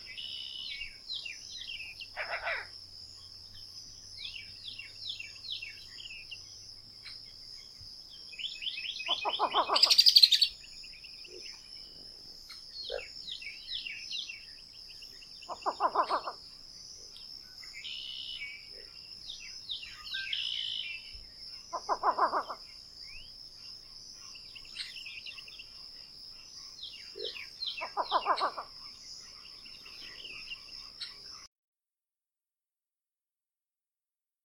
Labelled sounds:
Least Bittern (Ixobrychus exilis)
- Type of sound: song